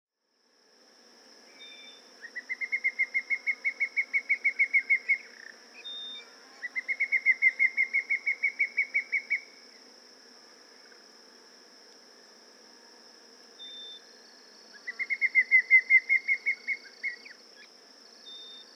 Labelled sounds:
Pallid Cuckoo (Cacomantis pallidus)
- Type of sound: song
- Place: Nombinnie Nature Reserve, New South Wales, Australia
- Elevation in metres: 160
- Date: 2021-10-07 18:00